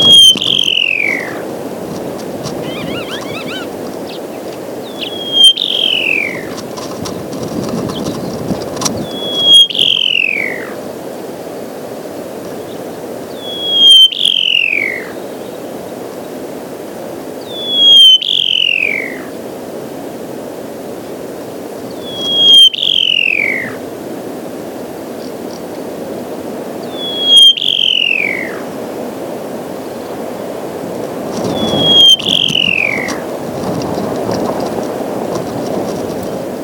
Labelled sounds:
African Rock Pipit (Anthus crenatus)
- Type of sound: song